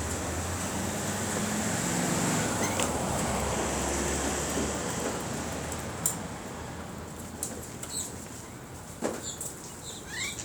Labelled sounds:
Common Myna (Acridotheres tristis)
- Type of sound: song